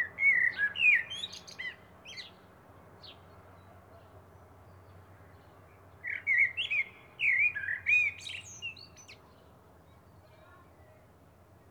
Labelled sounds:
Common Blackbird (Turdus merula)
- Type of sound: song